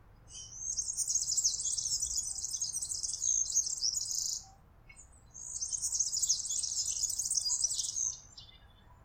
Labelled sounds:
European Serin (Serinus serinus)
- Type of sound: song
- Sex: male
- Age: adult
- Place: Coburg (near Rödental), Oberfranken, Bayern, Germany
- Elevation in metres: 340
- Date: 2021-07-30 07:00